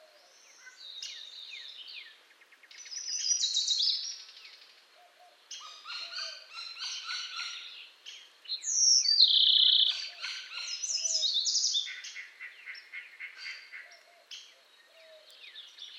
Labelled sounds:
American Yellow Warbler (Setophaga aestiva)
- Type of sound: song